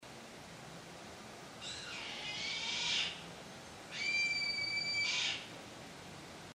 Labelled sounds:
Yellow-headed Caracara (Milvago chimachima)
- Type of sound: call, song
- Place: Medellín, Medellín, Antioquia, Colombia
- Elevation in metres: 1632
- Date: 2016-12-11 06:00
- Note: This bird nests in the roof of a building, every morning around 5:45 am it does this sound, it becomes more noisy late in the afternoon. Unedited version with noise